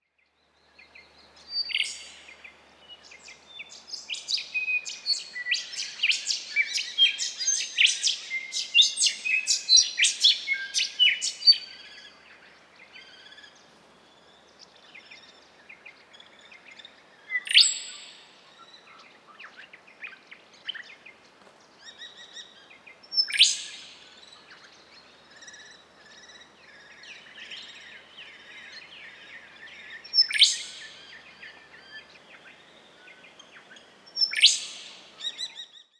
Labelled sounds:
Rufous Songlark (Cincloramphus mathewsi)
- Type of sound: call, song
- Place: Flinders Ranges, South Australia, Australia
- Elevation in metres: 280
- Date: 2016-09-03 07:30